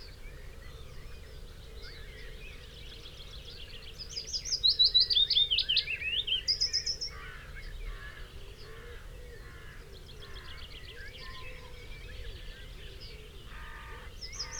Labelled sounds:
Willow Warbler (Phylloscopus trochilus)
- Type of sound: song